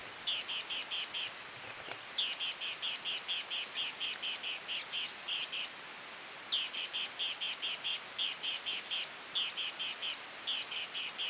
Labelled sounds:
Rufescent Prinia (Prinia rufescens)
- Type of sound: alarm call, call
- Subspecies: beavani
- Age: adult
- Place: 北念线, Baise, Guangxi, China
- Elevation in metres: 1200
- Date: 2022-08-05 12:39